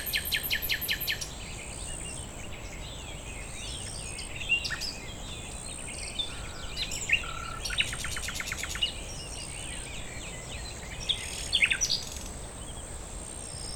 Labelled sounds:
Common Nightingale (Luscinia megarhynchos)
- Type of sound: song